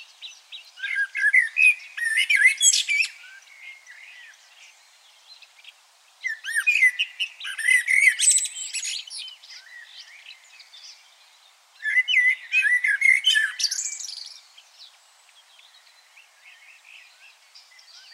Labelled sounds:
Common Blackbird (Turdus merula)
- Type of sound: song